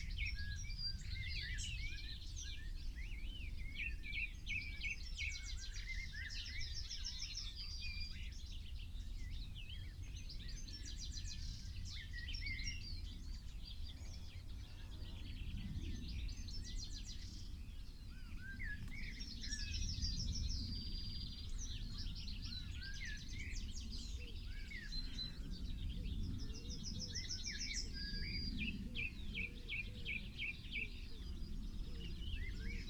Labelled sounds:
European Goldfinch (Carduelis carduelis)
- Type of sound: song